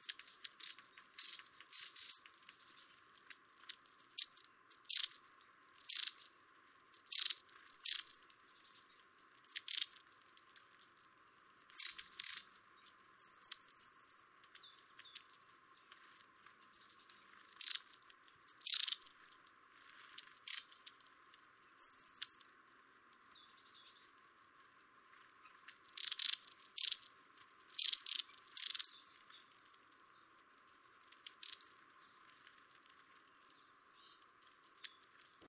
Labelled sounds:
Long-tailed Tit (Aegithalos caudatus)
- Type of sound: call